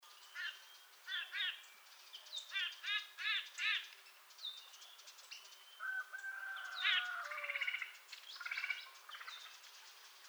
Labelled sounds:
Black-vented Oriole (Icterus wagleri)
- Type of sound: call
- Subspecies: castaneopectus
- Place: Rancho Santa Barbara, Sonora, Mexico
- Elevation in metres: 1300
- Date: 2016-03-22 06:13
- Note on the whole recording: (individual No 1 recorded today)